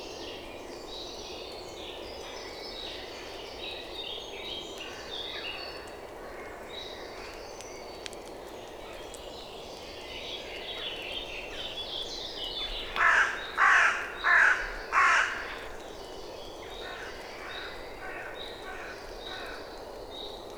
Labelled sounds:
Carrion Crow (Corvus corone)
- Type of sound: call